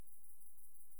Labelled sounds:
Speckled Bush-cricket (Leptophyes punctatissima)
- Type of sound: calling song
- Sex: male
- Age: adult
- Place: Vaals, Vijlen, Groenenweg, Netherlands
- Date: 2017-09-01 22:30